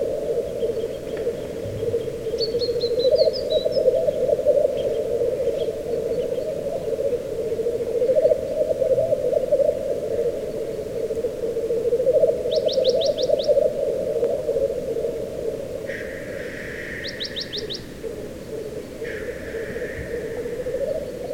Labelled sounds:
Black Grouse (Lyrurus tetrix)
- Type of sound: song